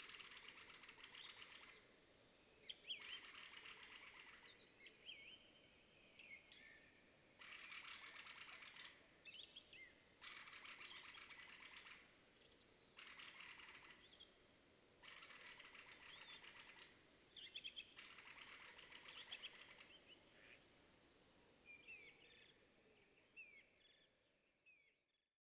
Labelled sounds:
Mistle Thrush (Turdus viscivorus)
- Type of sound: alarm call